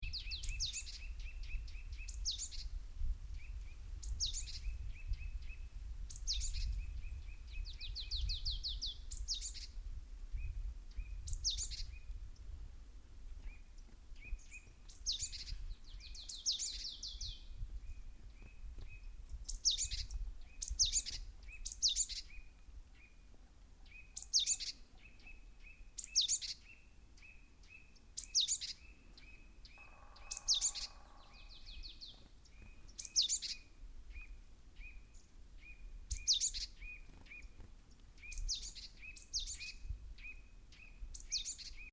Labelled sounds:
Japanese Tit (Parus minor)
- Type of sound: alarm call
- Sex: male
- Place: Innokent'yevka, Arkharinsky District, Amur Oblast, Russian Federation
- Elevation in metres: 100
- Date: 2021-03-19 11:30